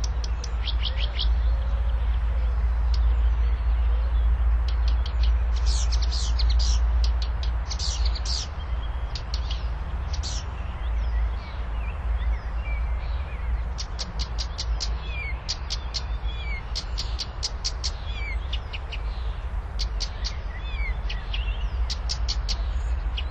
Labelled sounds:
Blyth's Reed Warbler (Acrocephalus dumetorum)
- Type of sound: song